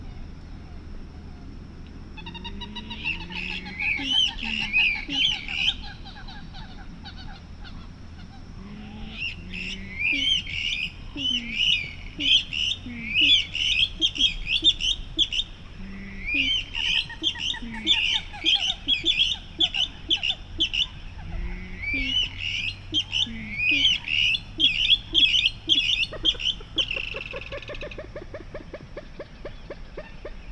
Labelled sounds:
Plumbeous Rail (Pardirallus sanguinolentus)
- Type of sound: call, duet, song
- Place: Lagunillas, Cordillera, Santa Cruz Department, Bolivia
- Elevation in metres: 900
- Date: 2021-06-26 16:40